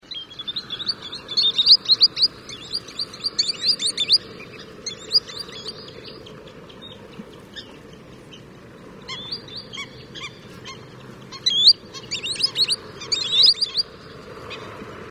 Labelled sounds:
Green Sandpiper (Tringa ochropus)
- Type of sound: flight call
- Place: Torres de Segre, Segrià, Catalunya, Spain
- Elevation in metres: 120
- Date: 2022-08-12 11:00